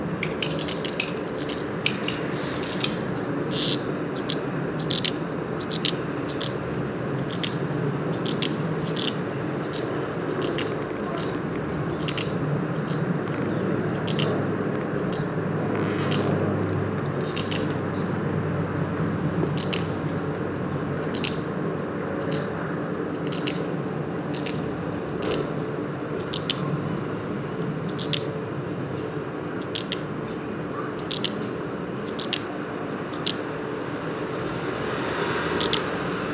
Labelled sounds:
Black Redstart (Phoenicurus ochruros)
- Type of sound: begging call, call
- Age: juvenile
- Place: Jaunay-Clan, Vienne, Nouvelle-Aquitaine, France
- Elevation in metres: 80
- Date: 2014-08-30 17:30
- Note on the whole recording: 1 flying juvenile, 1adult